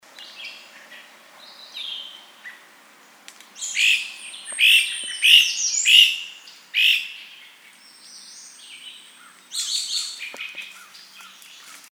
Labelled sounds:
Great Crested Flycatcher (Myiarchus crinitus)
- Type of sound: call
- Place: Rifle Camp Park, Passaic Co., NJ, United States
- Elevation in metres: 100
- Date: 2012-05-16 13:00
- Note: Natural vocalization from a bird perched about 5m up in midstory of mixed deciduous forest